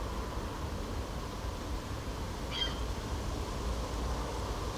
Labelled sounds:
Common Gull (Larus canus)
- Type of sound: nocturnal flight call
- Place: Great Britain (near Malmesbury), Wiltshire, England, United Kingdom
- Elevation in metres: 80
- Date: 2020-10-15 05:19
- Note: Recorded on Olympus LS-12 with Telinga Pro-X V.2